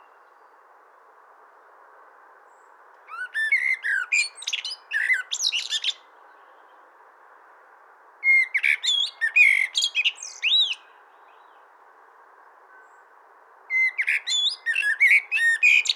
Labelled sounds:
Common Blackbird (Turdus merula)
- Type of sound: song